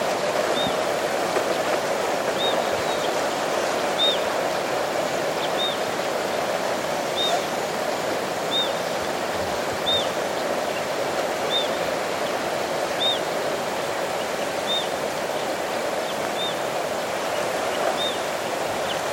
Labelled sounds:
Red-breasted Flycatcher (Ficedula parva)
- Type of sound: call
- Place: Sinhagad valley, Pune, Maharashtra, India
- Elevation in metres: 750
- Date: 2011-01-28 10:55